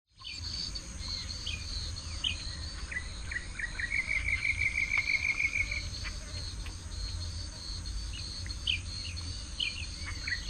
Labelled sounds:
White-winged Swamp Warbler (Bradypterus carpalis)